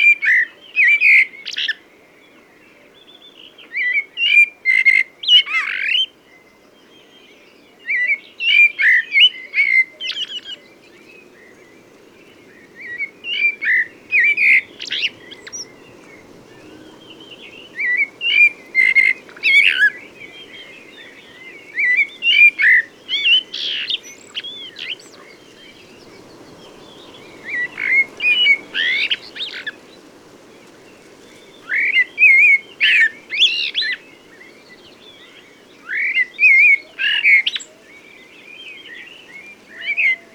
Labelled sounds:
Common Blackbird (Turdus merula)
- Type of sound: song